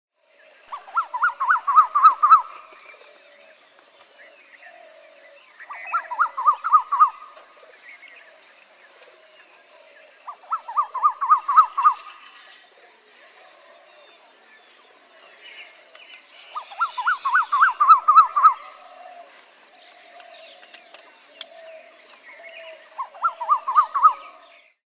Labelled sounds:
Asian Koel (Eudynamys scolopaceus)
- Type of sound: call
- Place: Manas National Park, Assam, India
- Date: 2018-04-09 06:15
- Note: Fast call